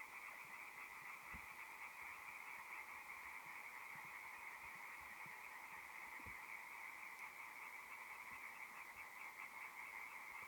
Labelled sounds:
Spotted Crake (Porzana porzana)
- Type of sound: song